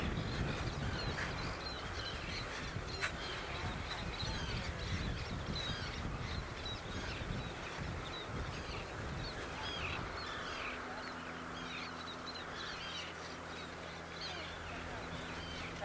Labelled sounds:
Least Tern (Sternula antillarum)
- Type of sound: call, flight call
- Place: South Beach, Chatham, Barnstable County, Massachusetts, United States
- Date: 2012-08-08 12:40